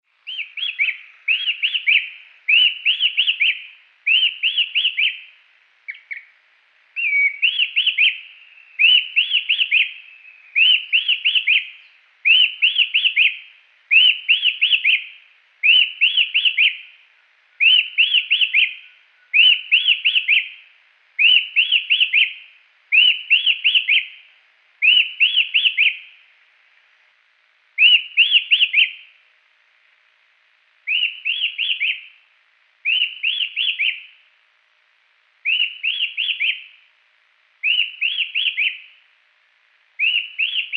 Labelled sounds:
Rufous-tailed Attila (Attila phoenicurus)
- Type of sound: song
- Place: Salerno, Itapua, Paraguay
- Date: 2001-10-23